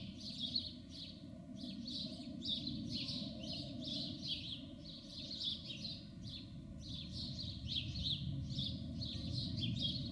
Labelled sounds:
House Sparrow (Passer domesticus)